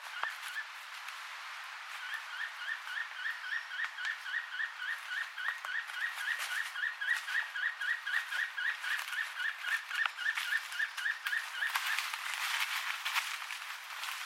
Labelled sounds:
Spotted Puffbird (Bucco tamatia)
- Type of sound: song
- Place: Upper Takutu-Upper Essequibo, Guyana
- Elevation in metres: 90
- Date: 2020-01-27 11:30